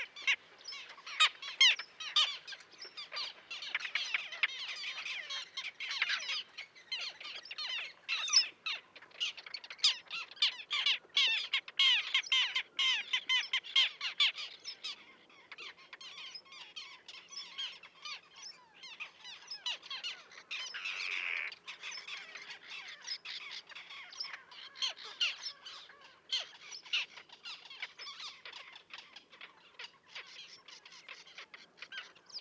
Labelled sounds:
Common Tern (Sterna hirundo)
- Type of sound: alarm call